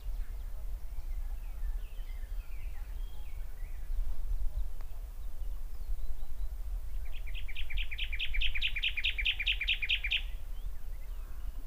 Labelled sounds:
Bangwa Forest Warbler (Bradypterus bangwaensis)
- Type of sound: song